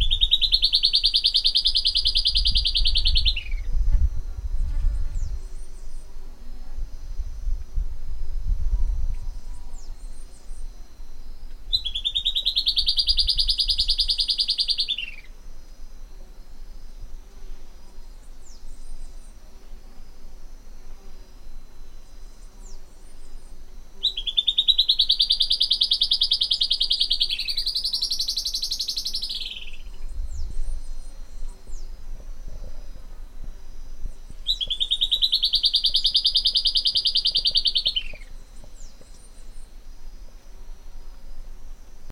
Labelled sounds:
Silvered Antbird (Sclateria naevia)